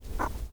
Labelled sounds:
Western Cattle Egret (Bubulcus ibis)
- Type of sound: call, flight call
- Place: Laguna Batuco, Región Metropolitana, Chile
- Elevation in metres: 480
- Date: 2017-05-07 09:30